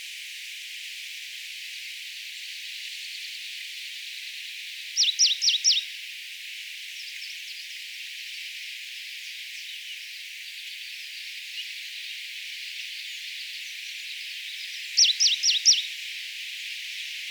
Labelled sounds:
Dusky Warbler (Phylloscopus fuscatus)
- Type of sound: song